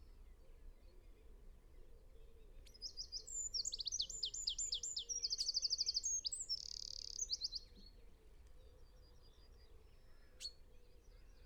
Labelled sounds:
Eurasian Wren (Troglodytes troglodytes)
- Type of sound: song
- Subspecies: troglodytes
- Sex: male
- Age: adult
- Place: Ryedale District (near Helperthorpe), North Yorkshire, England, United Kingdom
- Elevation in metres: 80
- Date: 2023-04-05 08:02